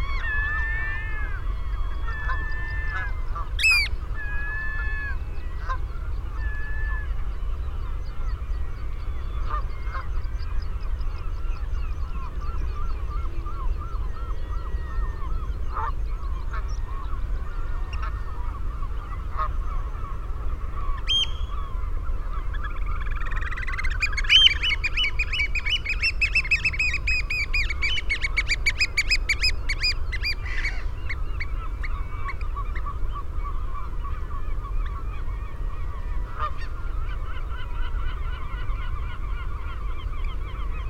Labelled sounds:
Eurasian Oystercatcher (Haematopus ostralegus)
- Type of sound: call